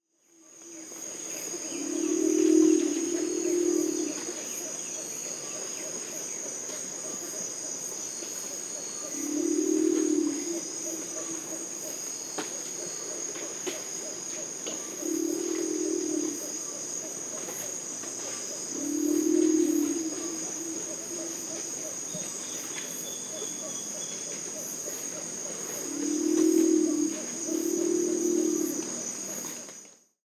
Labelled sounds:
Cinnamon-bellied Imperial Pigeon (Ducula basilica)
- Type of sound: song
- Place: Weda, Central Halmahera, North Maluku, Indonesia
- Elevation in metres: 80
- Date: 2019-09-01 07:30